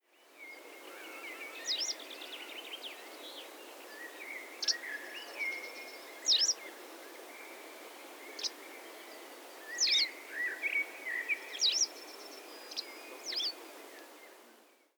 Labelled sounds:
White Wagtail (Motacilla alba)
- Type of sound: call
- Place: Gmina Wyry (near Wyry), Powiat mikołowski, śląskie, Poland
- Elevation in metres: 260
- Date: 2020-05-07 19:50